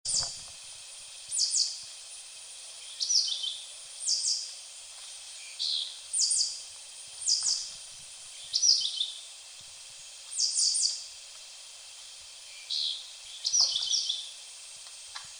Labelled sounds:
Yellow-throated Euphonia (Euphonia hirundinacea)
- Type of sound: song
- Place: Parque Nacional Cerro Azul Meámbar, Honduras
- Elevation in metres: 760
- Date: 2015-04-21 13:00